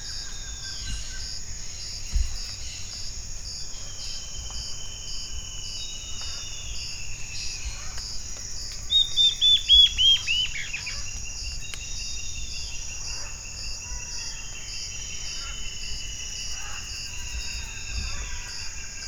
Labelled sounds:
Southern Chestnut-tailed Antbird (Sciaphylax hemimelaena)
- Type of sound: song